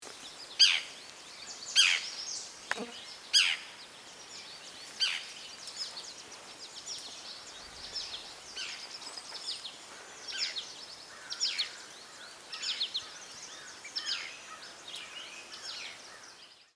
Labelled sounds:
Forster's Tern (Sterna forsteri)
- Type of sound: call
- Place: Louisville Swamp, MVNWR, Scott, Minnesota, United States
- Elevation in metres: 220
- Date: 2013-06-01 10:32
- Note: Calls from a tern flying over Oak savannah next to a marsh